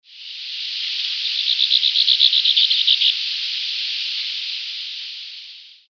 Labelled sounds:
Short-billed Miner (Geositta antarctica)
- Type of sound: song
- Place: El Porvenir, Tierra del Fuego, XII Region, Chile
- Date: 1999-11-13